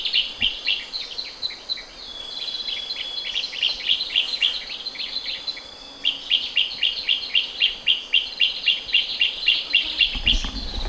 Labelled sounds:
Grey Apalis (Apalis cinerea)
- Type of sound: song
- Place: Buhoma, Bwindi Impenetrable Forest, Uganda
- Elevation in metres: 1500
- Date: 2018-07-17 00:00